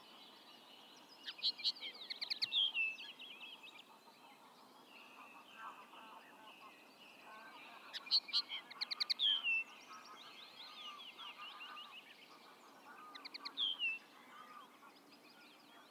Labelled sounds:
Common Linnet (Linaria cannabina)
- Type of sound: song